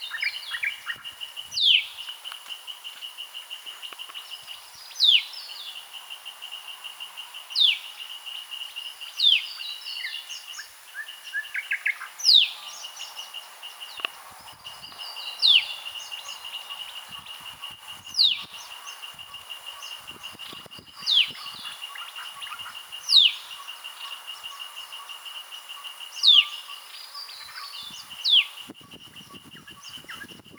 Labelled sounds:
Purple-throated Cuckooshrike (Campephaga quiscalina)
- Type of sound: call